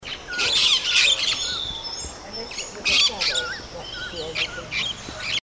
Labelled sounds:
White-crowned Parrot (Pionus senilis)
- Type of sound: call
- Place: General Viejo, Dota, Costa Rica
- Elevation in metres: 800
- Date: 2012-07-07